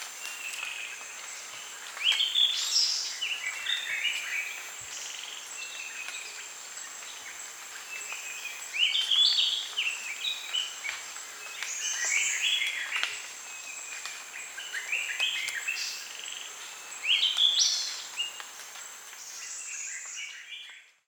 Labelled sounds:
Green-backed Flycatcher (Ficedula elisae)
- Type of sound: subsong